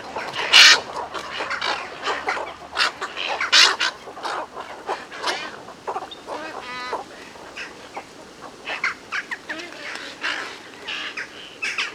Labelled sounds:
Western Cattle Egret (Bubulcus ibis)